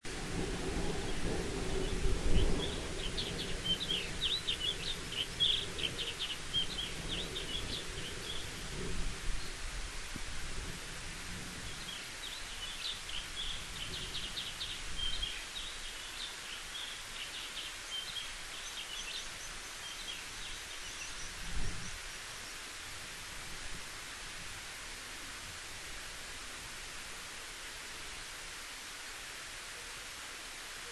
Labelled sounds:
Alpine Accentor (Prunella collaris)
- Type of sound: call, song
- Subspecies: collaris
- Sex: male
- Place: Karkonosze National Park (near Piechowice), jeleniogórski, Dolnoslaskie, Poland
- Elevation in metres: 1500
- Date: 2013-05-04 17:30
- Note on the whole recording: Lived natural delays among subsequent songs